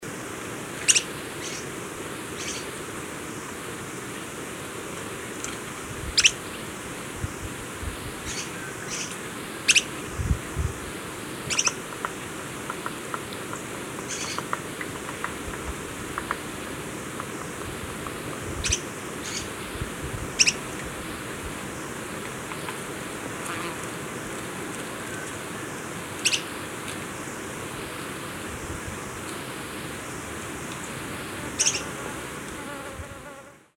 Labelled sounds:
Line-cheeked Spinetail (Cranioleuca antisiensis)
- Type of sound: call
- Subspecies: antisiensis
- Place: Loja: below Gueledel, Ecuador
- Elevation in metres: 1950
- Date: 1992-11-05 09:47